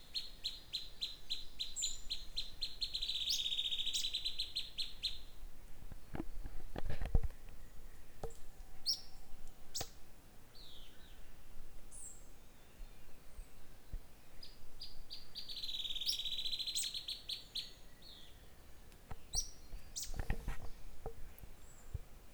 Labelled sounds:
Lesser Woodcreeper (Xiphorhynchus fuscus)